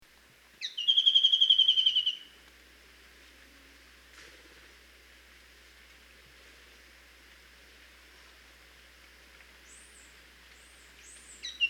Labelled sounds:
Trilling Gnatwren (Ramphocaenus melanurus)